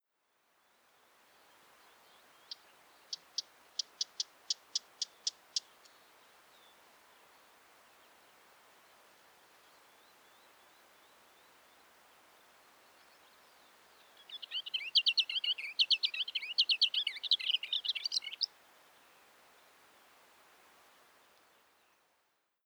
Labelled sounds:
Booted Warbler (Iduna caligata)
- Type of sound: call
- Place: Ilmatsalu, Tartu City, Tartu maakond, Estonia
- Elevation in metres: 50
- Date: 2021-06-02 09:30
- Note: Tak-calls and one song phrase. HPF NR